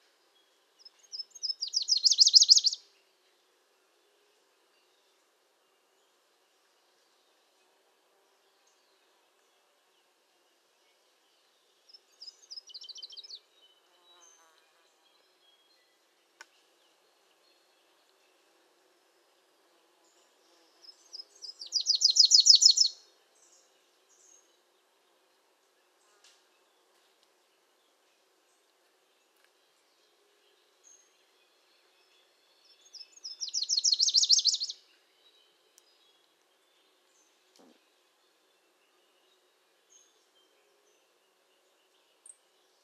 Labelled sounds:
Slate-throated Whitestart (Myioborus miniatus)
- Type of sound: song